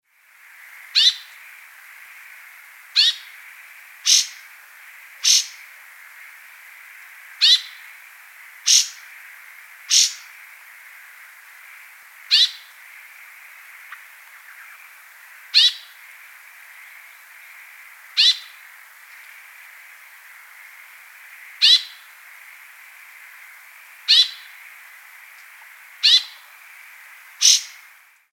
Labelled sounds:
Austral Thrush (Turdus falcklandii)
- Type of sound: call
- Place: PN Huerquehue, IX Region, Chile
- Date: 2004-02-25